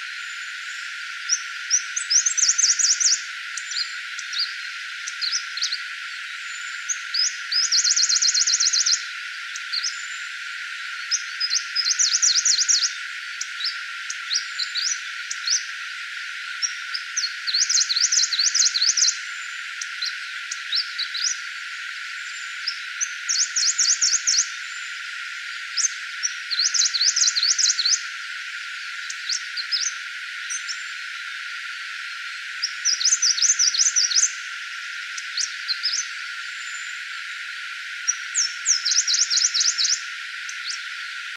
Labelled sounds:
Claudia's Leaf Warbler (Phylloscopus claudiae)
- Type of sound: song